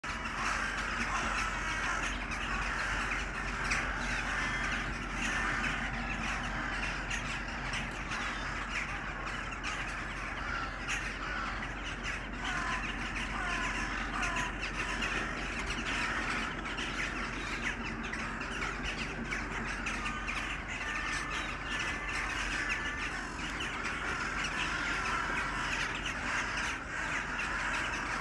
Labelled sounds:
Western Jackdaw (Coloeus monedula)
- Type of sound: call
- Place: Buchs SG (near Buchs), Werdenberg, Sankt Gallen, Switzerland
- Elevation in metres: 440
- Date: 2024-01-14 07:00